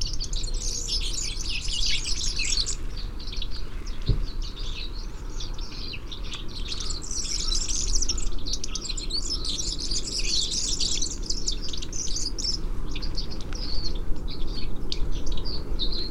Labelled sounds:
Corn Bunting (Emberiza calandra)